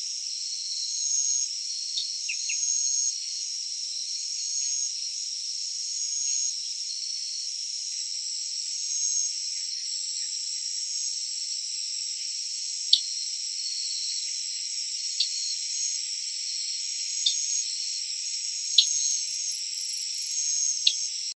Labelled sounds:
Black-tailed Crake (Zapornia bicolor)
- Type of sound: call